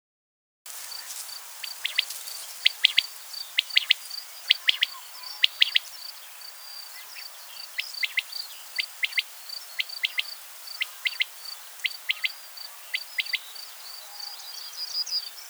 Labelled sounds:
Common Quail (Coturnix coturnix)
- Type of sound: song
- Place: b. Kiesgrube Thaining, Landsberg (near Vilgertshofen), Oberbayern, Bayern, Germany
- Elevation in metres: 700
- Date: 2015-06-22 09:38